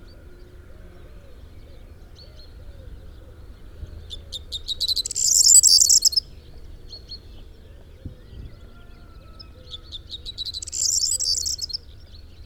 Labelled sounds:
Corn Bunting (Emberiza calandra)
- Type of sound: song